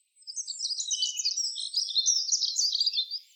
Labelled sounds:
Dunnock (Prunella modularis)
- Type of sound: song
- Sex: male
- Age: adult
- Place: Neustadt bei Coburg, Oberfranken, Bayern, Germany
- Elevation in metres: 340
- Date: 2022-03-27 10:00